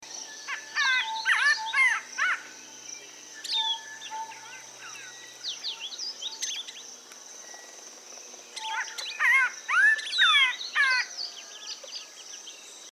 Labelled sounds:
Yellow-bellied Greenbul (Chlorocichla flaviventris)
- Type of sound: song
- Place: Mwekera Forestry College, Kitwe, Copperbelt, Zambia
- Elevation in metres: 1200
- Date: 2023-11-19